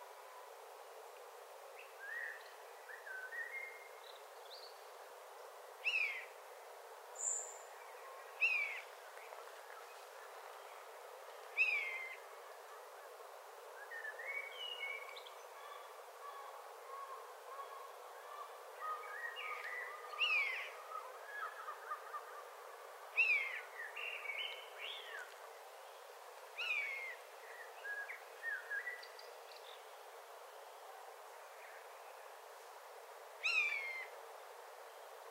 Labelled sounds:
Eurasian Jay (Garrulus glandarius)